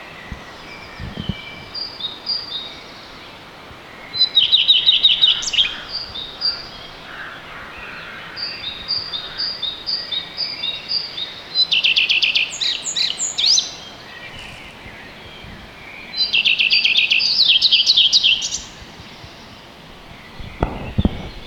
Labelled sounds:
Common Redstart (Phoenicurus phoenicurus)
- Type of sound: mimicry/imitation, song
- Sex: male
- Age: adult
- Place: Chalon-sur-Saône, Saône-et-Loire, Bourgogne-Franche-Comté, France
- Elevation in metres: 180
- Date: 2020-04-21 06:00